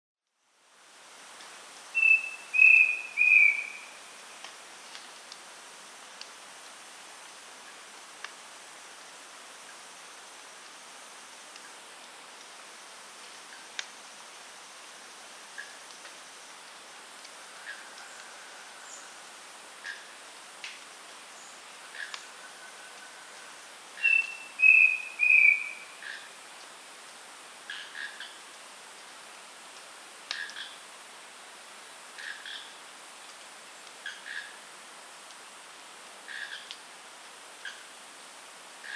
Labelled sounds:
Brush Cuckoo (Cacomantis variolosus)
- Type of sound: song
- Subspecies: addendus
- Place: Aiope headwaters, Kunua District, Autonomous Region of Bougainville, Papua New Guinea
- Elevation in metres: 1440
- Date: 2019-10-31 10:00